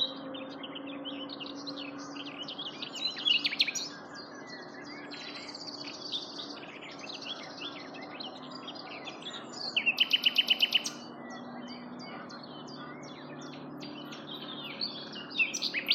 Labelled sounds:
Common Nightingale (Luscinia megarhynchos)
- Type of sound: song